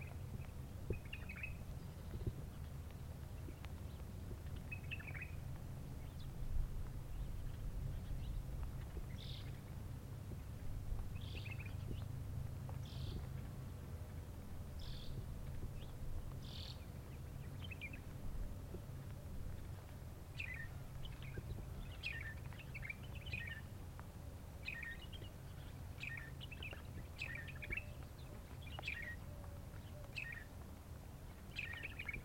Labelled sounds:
Great Grey Shrike (Lanius excubitor)